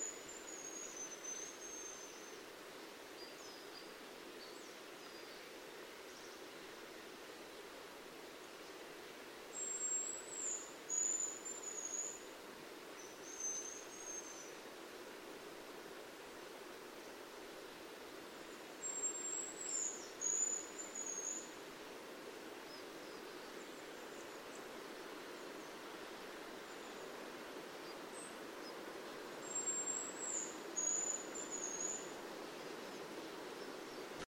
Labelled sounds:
Hazel Grouse (Tetrastes bonasia)